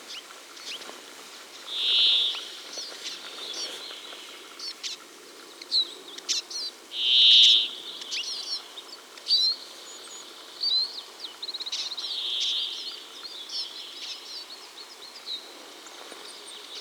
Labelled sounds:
Eurasian Siskin (Spinus spinus)
- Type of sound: call, song
- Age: juvenile
- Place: Slyudyansky District, Irkutskaya oblast, Russian Federation
- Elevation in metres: 500
- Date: 2019-06-27 05:00